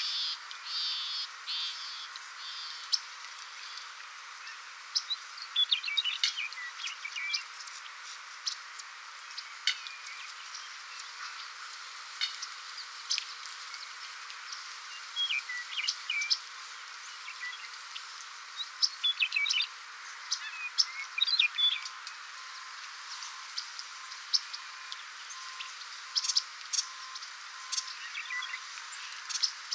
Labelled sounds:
Western Meadowlark (Sturnella neglecta)
- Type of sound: song